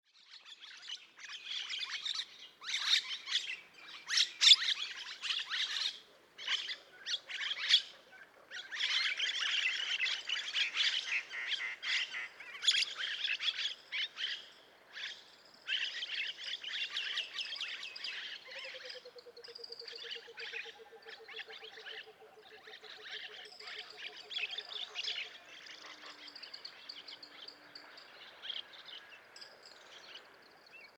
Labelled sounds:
Common Myna (Acridotheres tristis)
- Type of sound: call
- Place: Anakao Ocean Lodge, Madagascar
- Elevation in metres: 10
- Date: 2015-11-07 05:44
- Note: Call from a flock